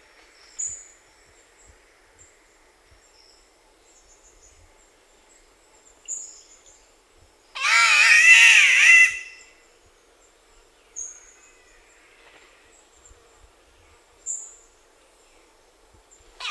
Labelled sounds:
Green Catbird (Ailuroedus crassirostris)